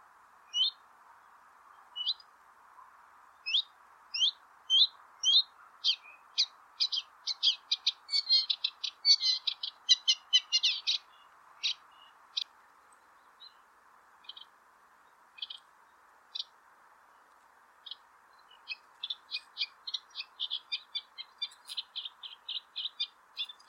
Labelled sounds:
Eurasian Reed Warbler (Acrocephalus scirpaceus)
- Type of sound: imitation, song
- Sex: male
- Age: adult
- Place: Kleine Lagune, (near Dossenheim), Karlsruhe, Baden-Württemberg, Germany
- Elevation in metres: 100
- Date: 2023-04-30 15:40